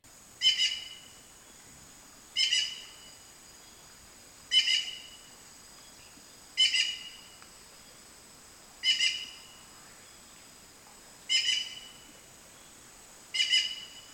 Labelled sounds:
Black-chested Jay (Cyanocorax affinis)
- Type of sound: song
- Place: Chocó, Bahía Solano, PNN Ensenada de Utría, al norte de Bahía Solano, Colombia
- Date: 1991-02-01